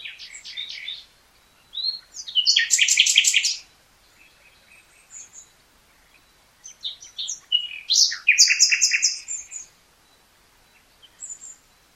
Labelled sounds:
Common Nightingale (Luscinia megarhynchos)
- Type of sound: song